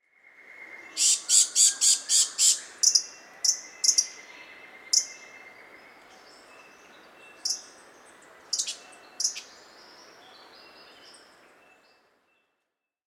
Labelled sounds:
White-browed Scrubwren (Sericornis frontalis)
- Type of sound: call
- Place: Nightcap National Park (near Nightcap), New South Wales, Australia
- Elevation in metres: 460
- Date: 2015-05-29 07:00